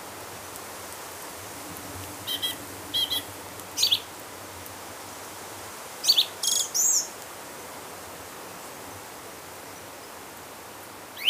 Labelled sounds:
Song Thrush (Turdus philomelos)
- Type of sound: song